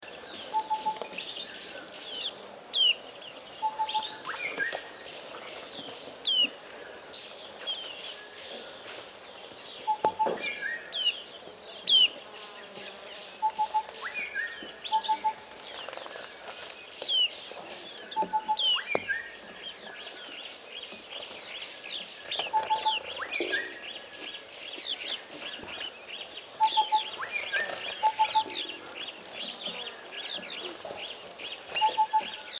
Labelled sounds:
Southern Boubou (Laniarius ferrugineus)
- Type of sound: duet, song
- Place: Kurisa Moya, Tzaneen, Limpopo, South Africa
- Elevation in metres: 1500
- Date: 2019-01-15 07:00